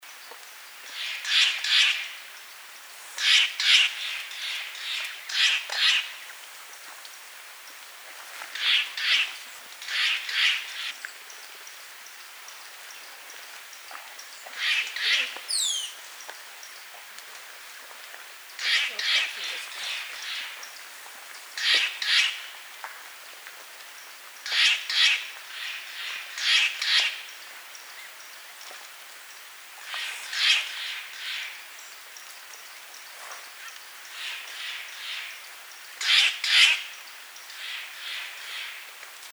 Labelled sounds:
Steller's Jay (Cyanocitta stelleri)
- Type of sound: call
- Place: Cerro San Felipe, Oaxaca, Mexico
- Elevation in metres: 2900
- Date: 2016-01-19 11:30
- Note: Natural vocalizations from a flock of 8+ individuals that was associating with Cyanolyca nana (silent in cut), Pachyramphus aglaiae, Picoides villosus, and Campylorhynchus megalopterus in pine-oak-dougfir forest